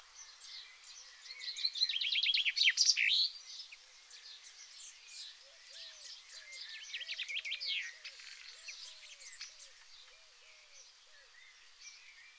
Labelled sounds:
Common Chaffinch (Fringilla coelebs)
- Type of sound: song
- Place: Marais-Vernier, Eure, Normandie, France
- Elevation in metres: 0
- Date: 2020-06-09 19:22
- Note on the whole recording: Tascam DR05 and Dodotronic AOL parabole